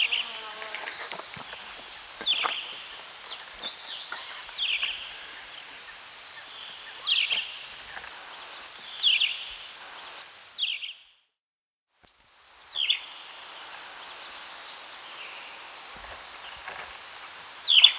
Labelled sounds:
Blackstart (Oenanthe melanura)
- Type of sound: song